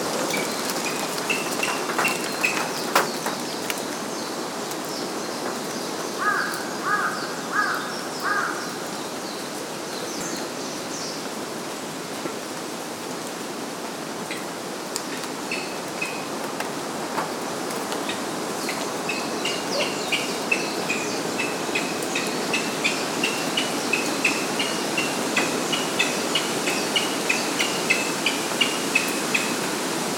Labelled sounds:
Okinawa Rail (Hypotaenidia okinawae)
- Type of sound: call
- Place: Kunigami-son, Kunigami-gun, Okinawa-ken, Japan
- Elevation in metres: 0
- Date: 2018-03-07 17:30
- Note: Natural vocalization assumed to be of this species (see also the very similar-sounding XC156120). Okinawa Rails were seen at this locality at the time of the recording, but not seen making the vocalization